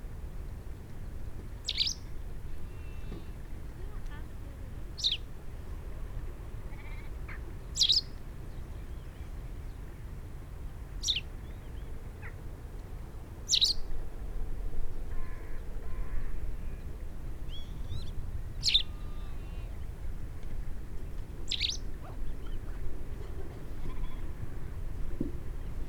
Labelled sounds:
White Wagtail (Motacilla alba)
- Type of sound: call